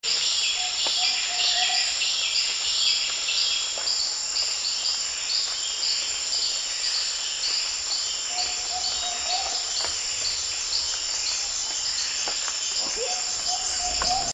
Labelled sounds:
Short-billed Pigeon (Patagioenas nigrirostris)
- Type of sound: song
- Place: Bosque del Rio Tigre Lodge, Osa Peninsula, Costa Rica
- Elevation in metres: 100
- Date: 2012-07-02